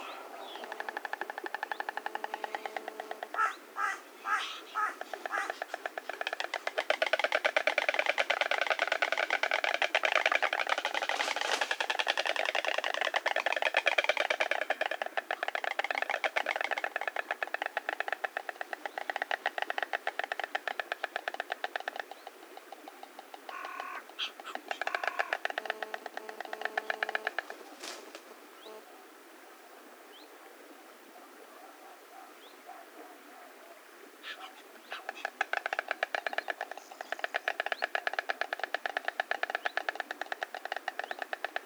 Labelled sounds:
White Stork (Ciconia ciconia)
- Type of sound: call
- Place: Castro Verde, Castro Verde, Beja, Portugal
- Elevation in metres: 190
- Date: 2022-12-22 13:00